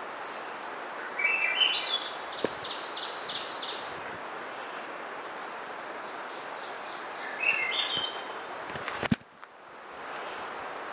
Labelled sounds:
Swainson's Thrush (Catharus ustulatus)
- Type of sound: song